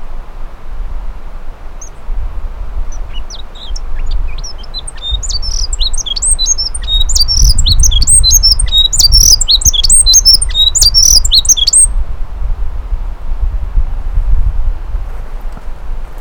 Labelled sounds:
Timberline Wren (Thryorchilus browni)
- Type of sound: song